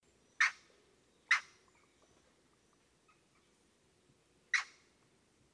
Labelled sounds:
Jamaican Woodpecker (Melanerpes radiolatus)
- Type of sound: call
- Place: Ecclesdown Rd, Jamaica
- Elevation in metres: 300
- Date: 2016-03-09 16:30